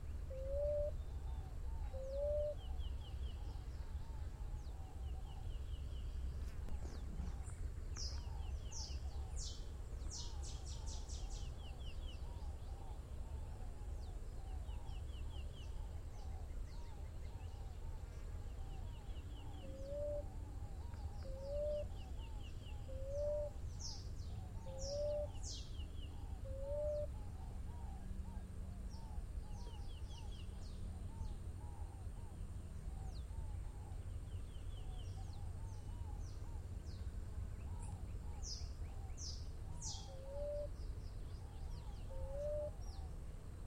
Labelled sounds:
Common Ground Dove (Columbina passerina)
- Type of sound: song
- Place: CAmino a los limones Tlayecac Morelos, Mexico
- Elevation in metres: 1400
- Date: 2016-07-13 10:00